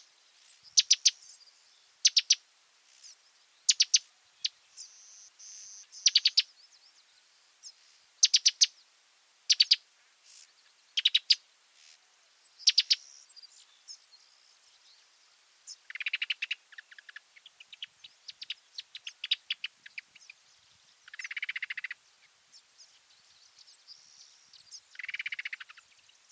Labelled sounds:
Sedge Wren (Cistothorus stellaris)
- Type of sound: call